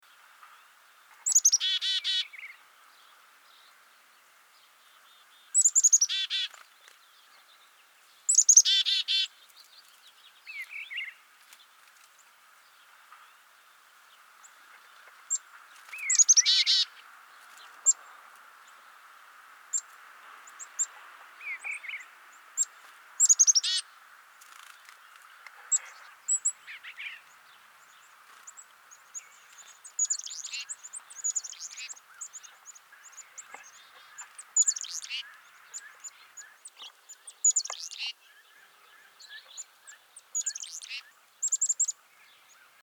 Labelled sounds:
Black-capped Chickadee (Poecile atricapillus)
- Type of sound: call
- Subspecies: atricapillus
- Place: Cobb Lake area, Norvell Township, Jackson County, Michigan, United States
- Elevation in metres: 300
- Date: 2017-02-19 11:23